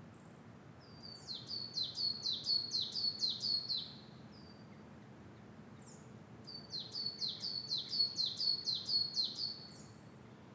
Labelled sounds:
Coal Tit (Periparus ater)
- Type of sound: song